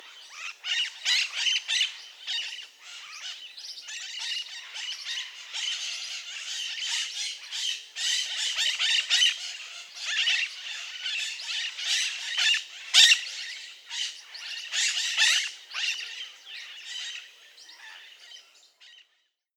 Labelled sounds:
Scarlet-fronted Parakeet (Psittacara wagleri)
- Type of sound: call
- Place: Mana Dulce, Cundinamarca, Colombia
- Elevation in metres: 380
- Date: 2020-05-18 09:00